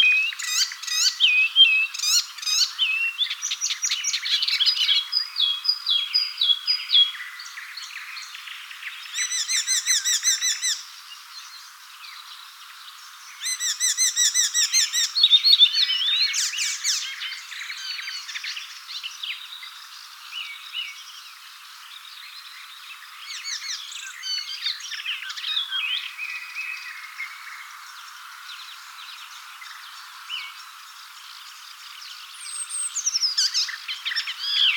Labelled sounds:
Icterine Warbler (Hippolais icterina)
- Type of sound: song